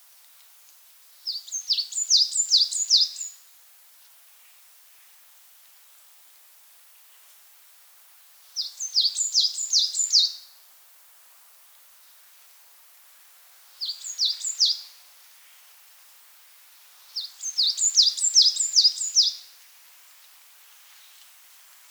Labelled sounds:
Coal Tit (Periparus ater)